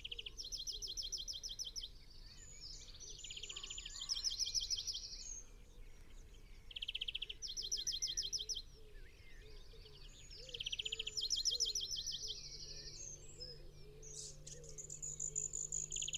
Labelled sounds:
European Greenfinch (Chloris chloris)